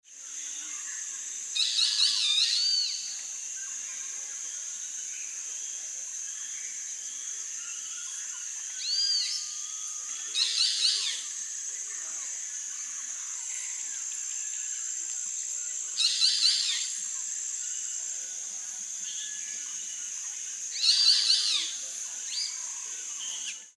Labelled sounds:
Boat-billed Flycatcher (Megarynchus pitangua)
- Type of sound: call
- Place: Tipishca Lodge, Madre de Dios, Peru
- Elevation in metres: 220
- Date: 2013-02-19 17:57